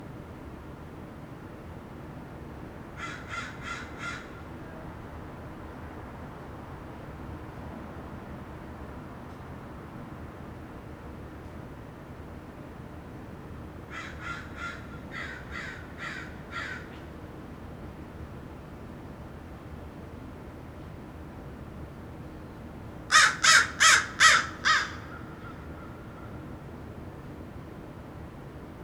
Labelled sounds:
American Crow (Corvus brachyrhynchos)
- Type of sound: flight call
- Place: San Diego, San Diego County, California, United States
- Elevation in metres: 100
- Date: 2023-09-09 07:30
- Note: Just finishing up a nights recording of migrating birds and this crow flew right into my microphone pattern peaking the levels on the third call